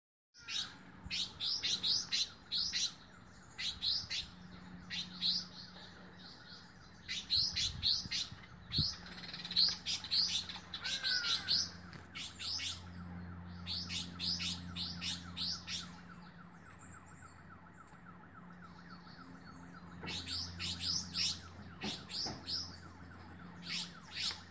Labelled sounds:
Baglafecht Weaver (Ploceus baglafecht)
- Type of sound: call
- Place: Nairobi, Nairobi County, Kenya
- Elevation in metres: 1800
- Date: 2017-05-01 10:06
- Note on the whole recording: It was a pair chasing each other around a bush. I could not tell the gender though